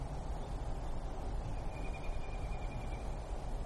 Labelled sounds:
Little Grebe (Tachybaptus ruficollis)
- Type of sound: flight call
- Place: Varvažov, Písek, Jihočeský kraj, Czech Republic
- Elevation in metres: 440
- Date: 2019-03-17 03:00